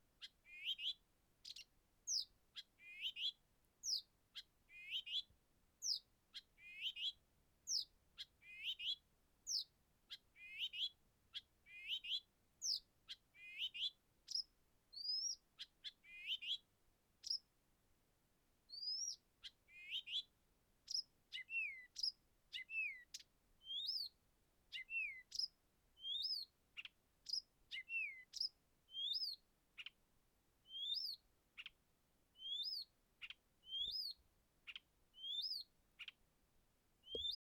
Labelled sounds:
Blyth's Reed Warbler (Acrocephalus dumetorum)
- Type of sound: song